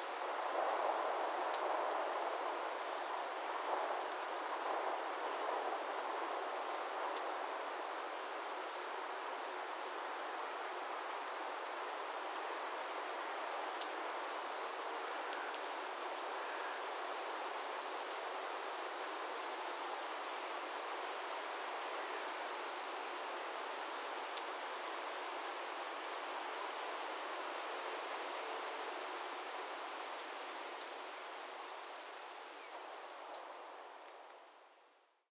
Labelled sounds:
Long-tailed Tit (Aegithalos caudatus)
- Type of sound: call